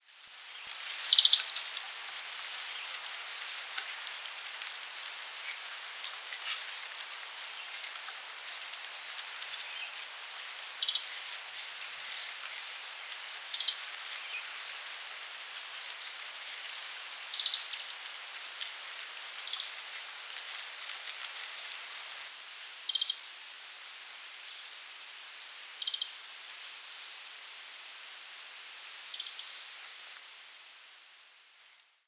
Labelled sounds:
Sapphire Flycatcher (Ficedula sapphira)
- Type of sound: call
- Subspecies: sapphira
- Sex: female
- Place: Doi Lang West Slope, Doi Pha Hom Pok National Park, Fang, Chiang Mai, Thailand
- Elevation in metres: 1700
- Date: 2020-12-19 10:14
- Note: Perched 2m off ground on a pine ridge along road; Orange throat, dark patches clearly extend onto chest, dark wings. First impression was taiga but it did not seem quite right and no constant tail flicking